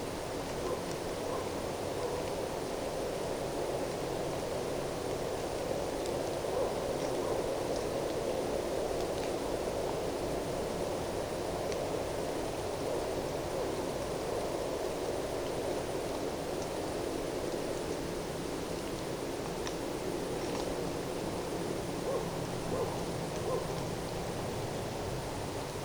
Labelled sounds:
Ural Owl (Strix uralensis)
- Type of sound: alarm call